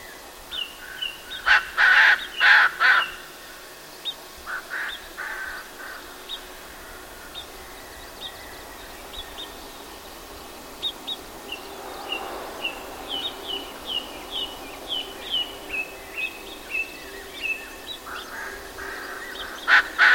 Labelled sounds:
Koklass Pheasant (Pucrasia macrolopha)
- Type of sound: song
- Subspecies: meyeri
- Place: Balang Shan Pass, Sichuan, China
- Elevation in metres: 4500
- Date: 2015-06-06 08:00